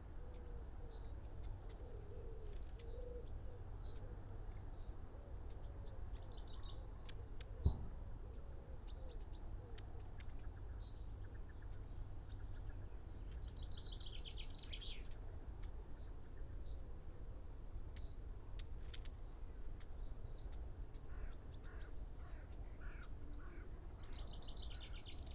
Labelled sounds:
Long-tailed Tit (Aegithalos caudatus)
- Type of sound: call